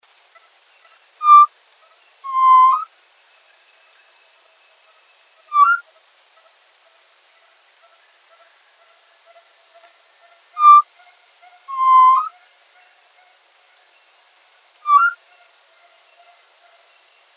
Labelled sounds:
Lagden's Bushshrike (Malaconotus lagdeni)
- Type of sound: song
- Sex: male
- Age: adult
- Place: Tabou, Bas-Sassandra District, Ivory Coast
- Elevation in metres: 180
- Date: 1990-01-19 07:00